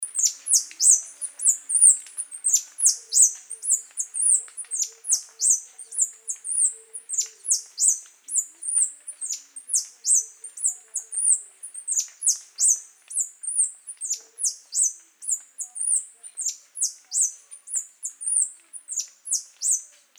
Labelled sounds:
Perija Brushfinch (Arremon perijanus)
- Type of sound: song
- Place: Manaure (3km ESE), Cesar, Colombia
- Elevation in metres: 1800
- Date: 2022-11-13 10:50